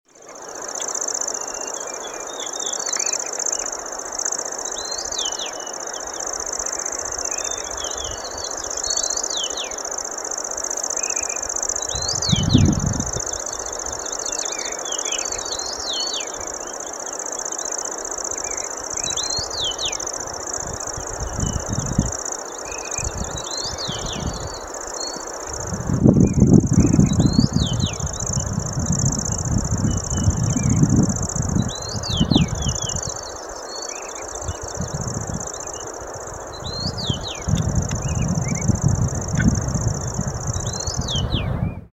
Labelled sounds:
Lanceolated Warbler (Locustella lanceolata)
- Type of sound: song
- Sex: male
- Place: Esso, Bystrinsky District, Kamchatka Krai, Russian Federation
- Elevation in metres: 480
- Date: 2019-06-19 06:30